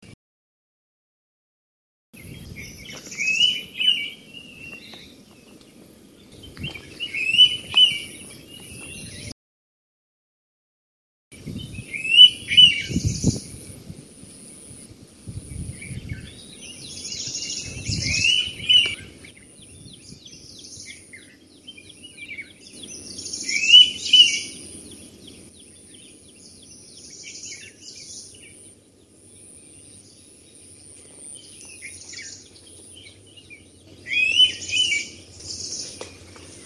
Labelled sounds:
Indian Pitta (Pitta brachyura)
- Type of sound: song
- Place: Pale-Velsao, Goa, India
- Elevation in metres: 10
- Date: 2014-06-22 09:00